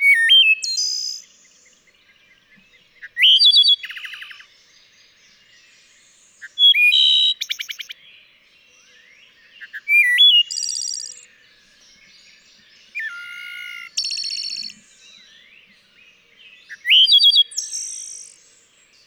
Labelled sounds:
Wood Thrush (Hylocichla mustelina)
- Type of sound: dawn song